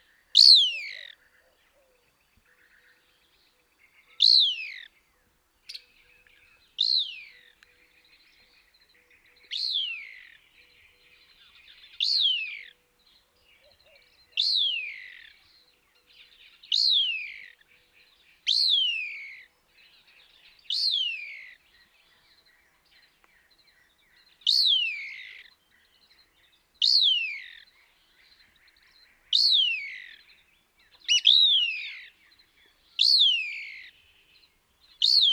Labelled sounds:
Couch's Kingbird (Tyrannus couchii)
- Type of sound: call